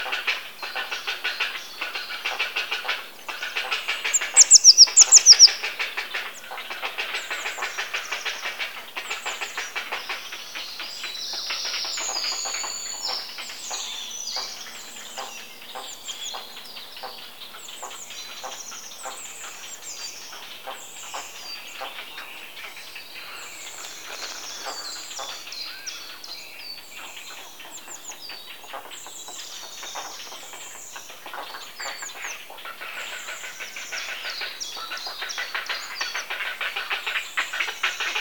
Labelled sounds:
Grey Heron (Ardea cinerea)